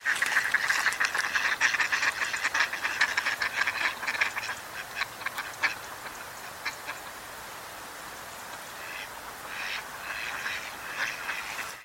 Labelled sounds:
Mallard (Anas platyrhynchos)
- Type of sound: call
- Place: Estuário do Âncora, Caminha, Viana do Castelo, Portugal
- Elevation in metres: 0
- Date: 2022-12-10 13:02